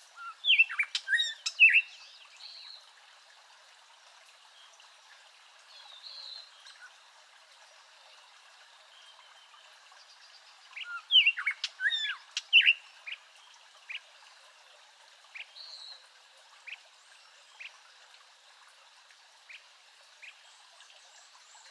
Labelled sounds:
Blue Mockingbird (Melanotis caerulescens)